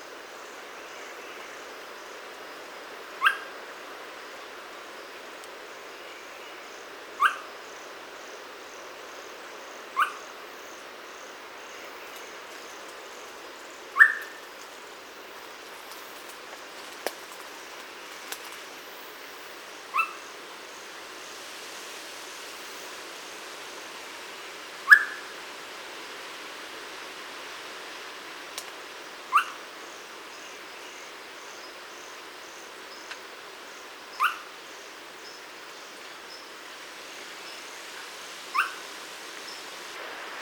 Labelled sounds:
Short-tailed Antthrush (Chamaeza campanisona)
- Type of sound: call